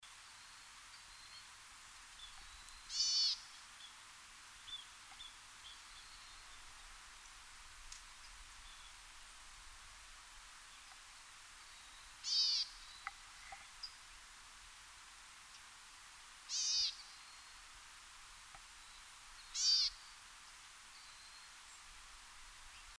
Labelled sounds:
House Wren (Troglodytes aedon)
- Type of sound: call
- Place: Devereaux Slough, Santa Barbara County, California, United States
- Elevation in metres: 0
- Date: 2016-08-23 10:30
- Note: I noted it as an House Wren, but not sure. I need confirmation. Editing: High-pass filter, cutoff frequency 1kHz, some amplification. Equipment: Olympus WS-822 digital recorder with Audio-technica ATR 6550 shotgun